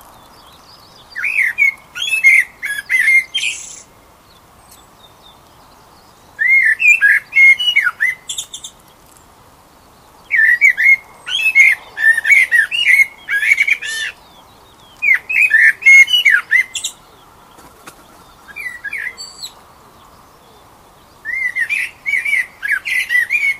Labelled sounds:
Common Blackbird (Turdus merula)
- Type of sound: song